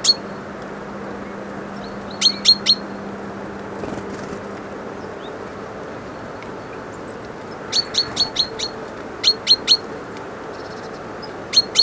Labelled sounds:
Great Tit (Parus major)
- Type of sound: call